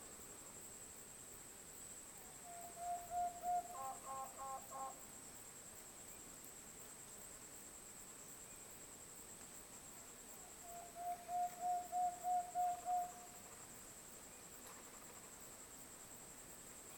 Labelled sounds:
Thrush-like Antpitta (Myrmothera campanisona)
- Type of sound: song
- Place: Km25, Piste de la Crique Dardanelles, Mana, French Guiana
- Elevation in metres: 70
- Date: 2012-12-15 12:14
- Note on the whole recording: Distance to mic. Natural song from same individual as XC122505, one hour later, more randomly mixing normal phrases with some with varying number of atypical ‘flat’ notes